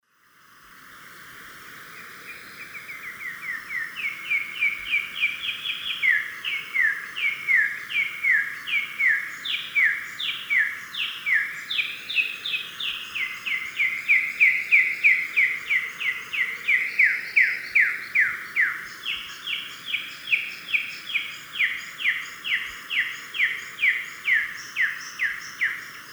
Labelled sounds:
Olive Tanager (Chlorothraupis frenata)
- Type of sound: dawn song
- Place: Sucumbíos: Bermejo Oilfields, Ecuador
- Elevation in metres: 600